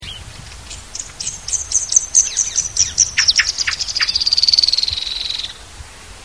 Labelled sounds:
Rusty-vented Canastero (Asthenes dorbignyi)
- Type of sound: song
- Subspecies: dorbignyi
- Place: Abra del Cóndor, Serranía Huacayoj, Tarija, Bolivia
- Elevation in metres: 2650
- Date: 1994-11-03 9:10